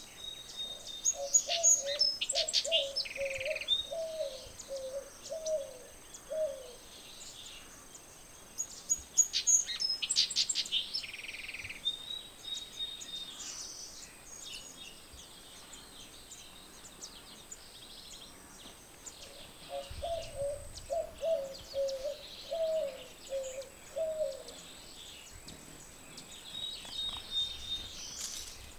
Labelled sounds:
Song Sparrow (Melospiza melodia)
- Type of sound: song